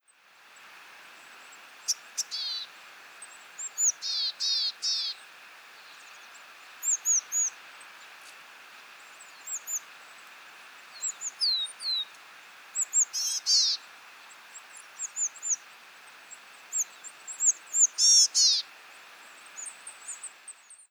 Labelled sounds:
Willow Tit (Poecile montanus)
- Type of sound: call
- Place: Kalana, Hiiumaa vald, Hiiu maakond, Estonia
- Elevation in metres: 0
- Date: 2021-10-24 08:30
- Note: Migrant stopping at headland. HPF NR